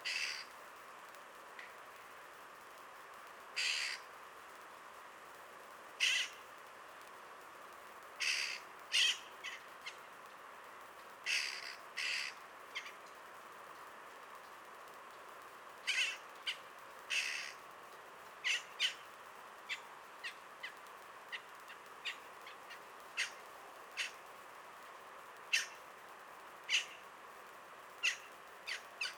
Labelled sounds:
Western Jackdaw (Coloeus monedula)
- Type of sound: call